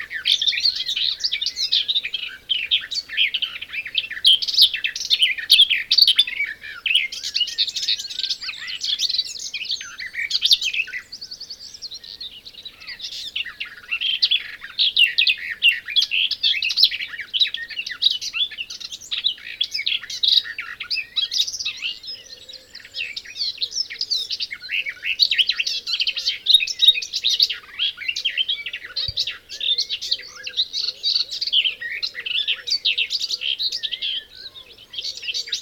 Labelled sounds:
Garden Warbler (Sylvia borin)
- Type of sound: song